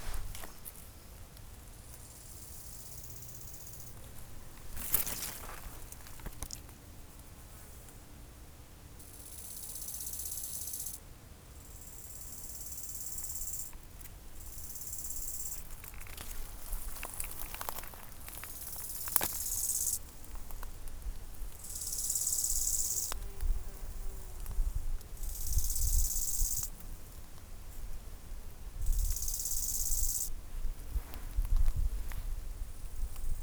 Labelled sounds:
Chorthippus biguttulus
- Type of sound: calling song